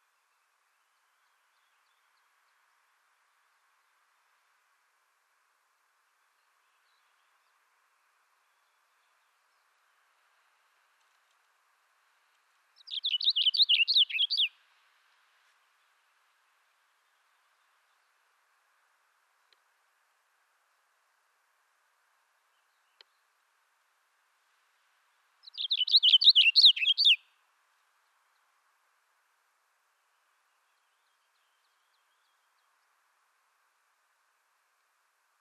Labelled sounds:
Cassin's Finch (Haemorhous cassinii)
- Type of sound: song